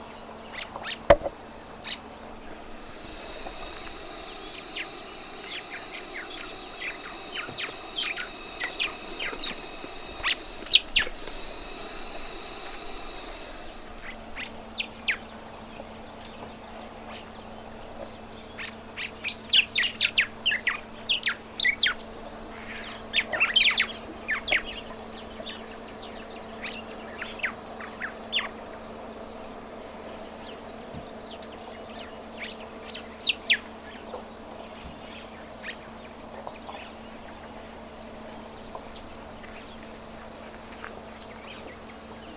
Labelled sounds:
White-browed Sparrow-Weaver (Plocepasser mahali)
- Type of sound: song